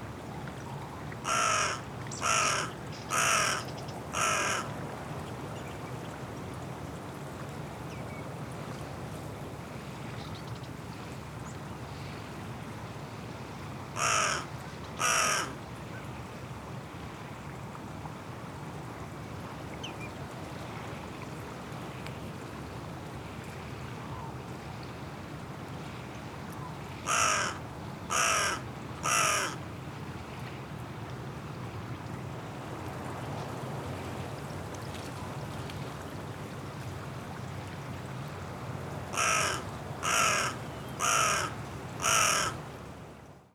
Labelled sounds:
Hooded Crow (Corvus cornix)
- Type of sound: flight call